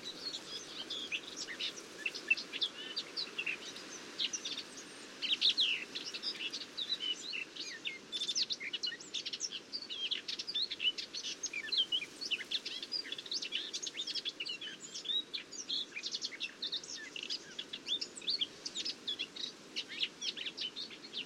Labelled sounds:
Eurasian Blackcap (Sylvia atricapilla)
- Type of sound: song